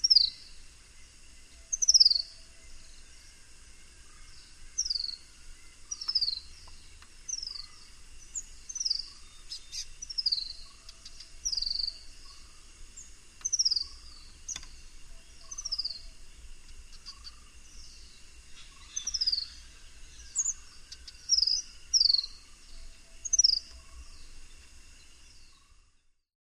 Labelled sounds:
Blue-throated Brown Sunbird (Cyanomitra cyanolaema)
- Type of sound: call